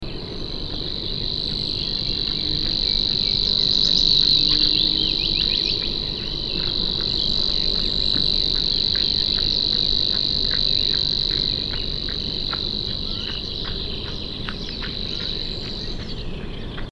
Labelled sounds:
Savi's Warbler (Locustella luscinioides)
- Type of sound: song
- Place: Årike fyris (near Uppsala), Uppsala, Uppsala län, Sweden
- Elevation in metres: 0
- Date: 2019-06-02 06:55